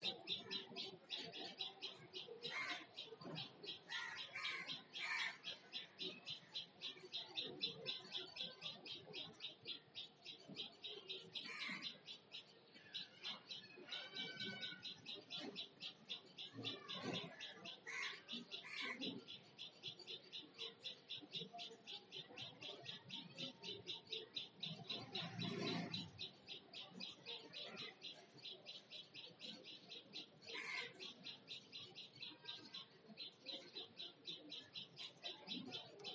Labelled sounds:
Common Tailorbird (Orthotomus sutorius)
- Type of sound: call
- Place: Dhanmondi (near ঢাকা), ঢাকা জেলা, ঢাকা বিভাগ, Bangladesh
- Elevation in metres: 20
- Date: 2021-03-11 12:00